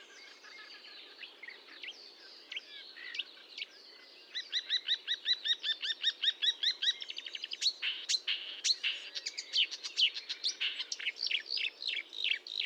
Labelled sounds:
Marsh Warbler (Acrocephalus palustris)
- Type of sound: song